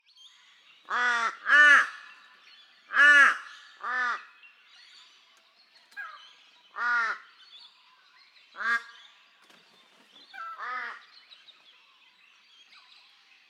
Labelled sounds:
Torresian Crow (Corvus orru)
- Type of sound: call
- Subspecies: cecilae
- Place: Artemis Station, Queensland, Australia
- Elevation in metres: 110
- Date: 2018-08-28 07:00